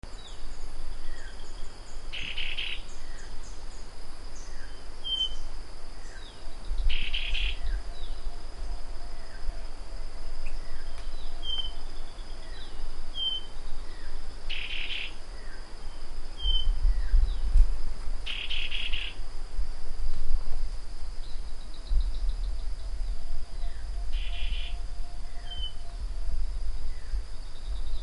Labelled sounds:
Bronze-green Euphonia (Euphonia mesochrysa)
- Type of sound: call, song
- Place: Wildsumaco, 5km NW Guagua Sumaco, Napo, Ecuador
- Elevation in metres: 1500
- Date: 2008-06-13 17:30